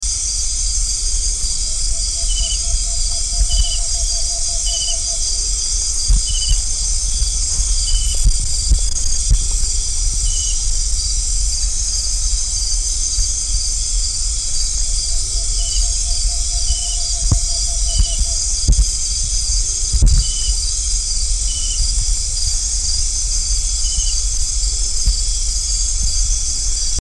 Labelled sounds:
Tawny-bellied Screech Owl (Megascops watsonii)
- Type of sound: song
- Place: Shiripuno Amazon Lodge, Huaorani reserve, border of Orellana and Pastaza, Ecuador
- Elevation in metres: 350
- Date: 2005-05-20 19:00